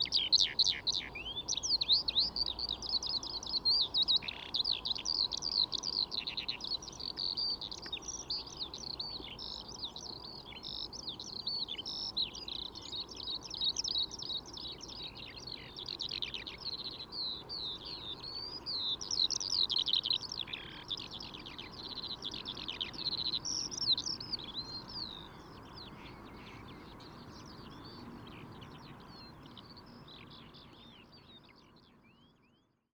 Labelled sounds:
Eurasian Skylark (Alauda arvensis)
- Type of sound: song